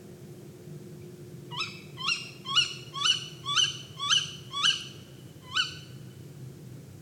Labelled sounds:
Tawny Owl (Strix aluco)
- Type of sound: call
- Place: Jauche, Brabant Wallon, Wallonie, Belgium
- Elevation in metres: 100
- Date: 2021-08-05 04:10